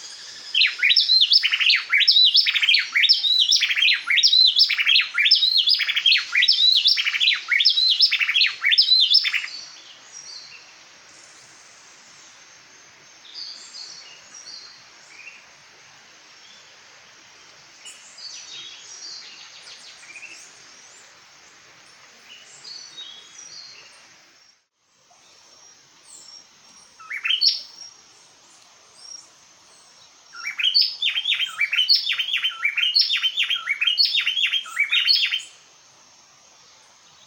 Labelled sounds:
Bay Wren (Cantorchilus nigricapillus)
- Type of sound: song